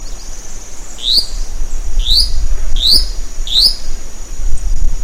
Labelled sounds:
Yellow-olive Flatbill (Tolmomyias sulphurescens)
- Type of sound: song
- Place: Estação Ecológica Mata Preta, Abelardo Luz, Santa Catarina, Brazil
- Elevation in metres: 950
- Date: 2014-02-03 09:00